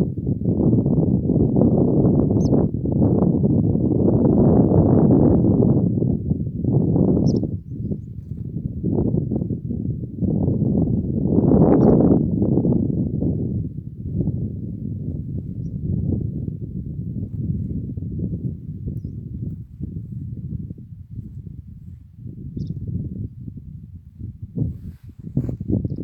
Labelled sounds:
Horned Lark (Eremophila alpestris)